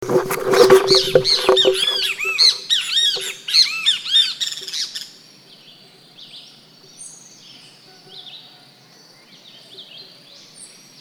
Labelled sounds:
Great Kiskadee (Pitangus sulphuratus)
- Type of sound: song, couple song
- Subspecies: maximiliani
- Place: Porto Seguro, Bahia, Brazil
- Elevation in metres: 80
- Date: 2014-09-19 06:30